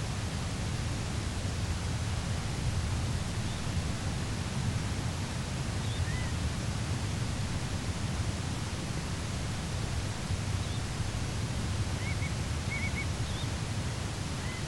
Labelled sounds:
Eurasian Whimbrel (Numenius phaeopus)
- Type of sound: nocturnal flight call